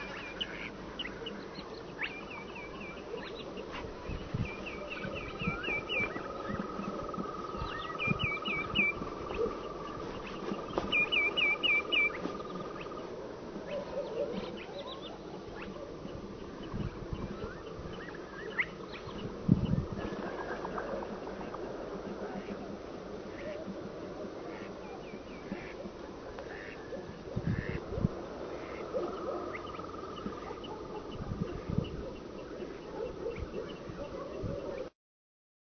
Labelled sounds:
Jack Snipe (Lymnocryptes minimus)
- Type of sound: song